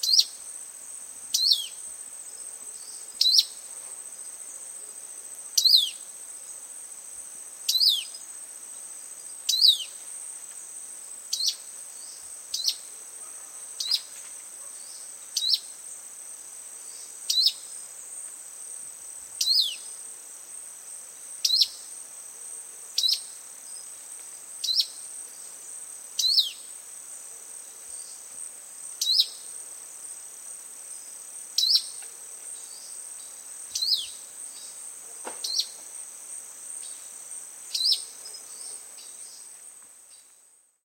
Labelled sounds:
Black-throated Antbird (Myrmophylax atrothorax)
- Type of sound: call